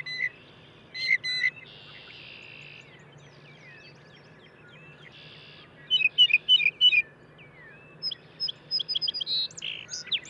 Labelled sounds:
Northern Mockingbird (Mimus polyglottos)